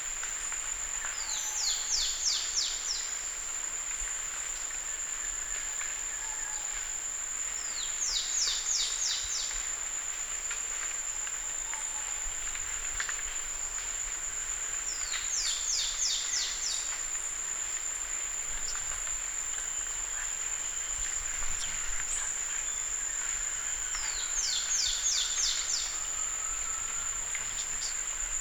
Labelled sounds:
Russet Antshrike (Thamnistes anabatinus)
- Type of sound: song
- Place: Silanche Bird Sanctuary, Ecuador
- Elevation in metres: 400
- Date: 2023-11-14 09:42